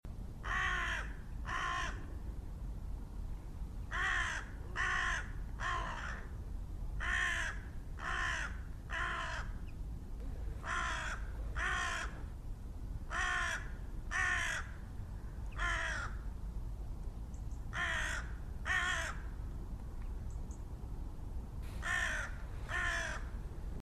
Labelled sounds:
Carrion Crow (Corvus corone)
- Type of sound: call
- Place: Neuenheimer Feld, Rhein-Neckar-Kreis (near Heidelberg), Karlsruhe, Baden-Württemberg, Germany
- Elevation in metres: 110
- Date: 2018-12-25 13:10